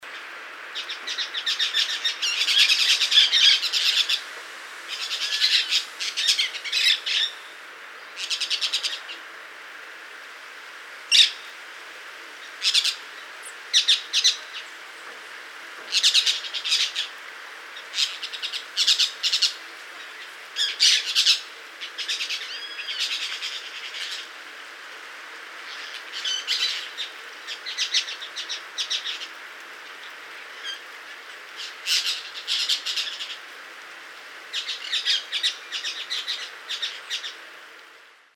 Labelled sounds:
White-winged Parakeet (Brotogeris versicolurus)
- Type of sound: call
- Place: Belém, state of Pará, Brazil
- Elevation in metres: 5
- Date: 2005-11-02 07:00
- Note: Hotel Beira-Rio. Several birds in trees around swimming pool